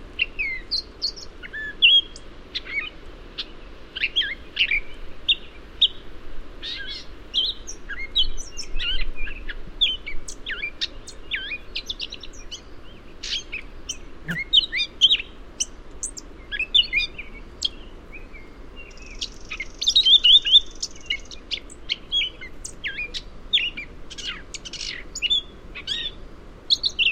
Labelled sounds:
Grey Catbird (Dumetella carolinensis)
- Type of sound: song